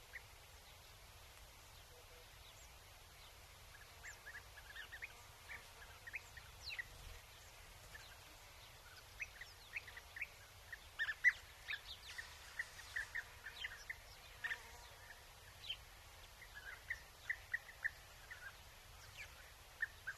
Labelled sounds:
European Bee-eater (Merops apiaster)